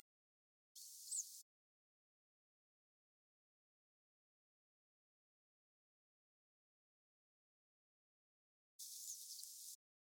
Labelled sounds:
Hawfinch (Coccothraustes coccothraustes)
- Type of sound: flight call
- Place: Starnberg (near Seefeld), Oberbayern, Bayern, Germany
- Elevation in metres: 650
- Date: 2015-10-20 09:00
- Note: 2 calls from a flying over bird. The recording was silenced around the calls. The recording was high pass filtered (5kHz) and the resulting one amplified (400%) using the standard command of Amadeus Pro. The recording location is a hill where we observe/listen active migration. the ID was discussed and clarified